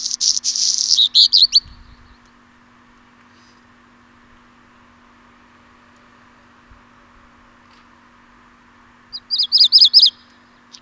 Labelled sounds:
Black Redstart (Phoenicurus ochruros)
- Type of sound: song